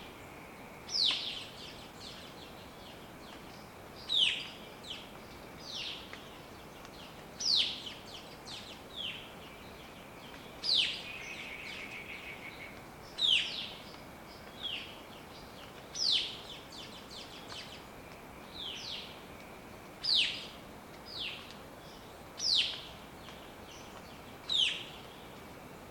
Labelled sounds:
White-capped Tanager (Sericossypha albocristata)